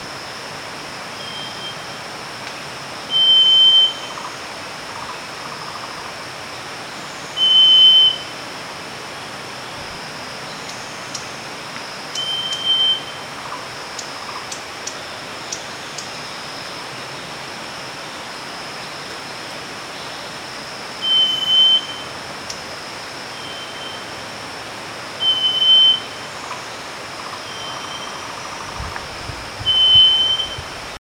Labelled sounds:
Eyebrowed Wren-Babbler (Napothera epilepidota)
- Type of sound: call